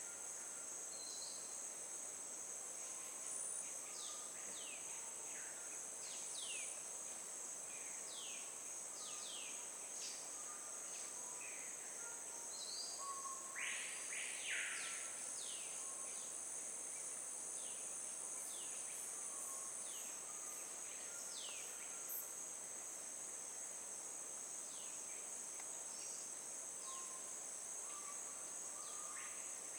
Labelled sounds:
White-winged Shrike-Tanager (Lanio versicolor)
- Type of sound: song
- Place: Floresta Estadual do Antimary - Sena Madureira, Acre, Brazil
- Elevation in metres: 200
- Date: 2017-04-15 07:00